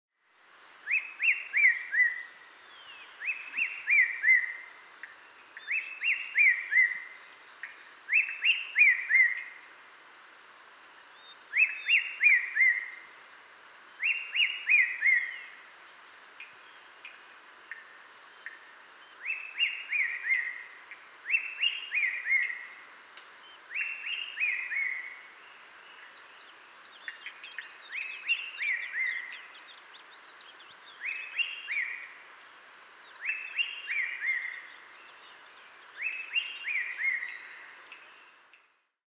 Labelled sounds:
Barred Long-tailed Cuckoo (Cercococcyx montanus)
- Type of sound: song
- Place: Magamba forest reserve, Tanga, Tanzania
- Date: 2019-11-01 18:00